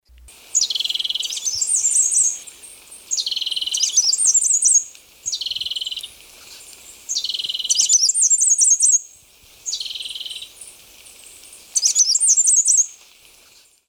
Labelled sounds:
Mountain Wren (Troglodytes solstitialis)
- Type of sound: call, song
- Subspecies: solstitialis
- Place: Zamora-Chinchipe: Tapichalaca reserve, Quebrada Honda, Ecuador
- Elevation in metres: 2400